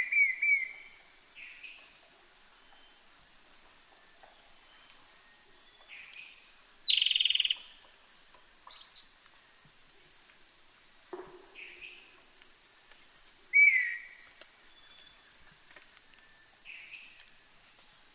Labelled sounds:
Lawrence's Thrush (Turdus lawrencii)
- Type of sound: song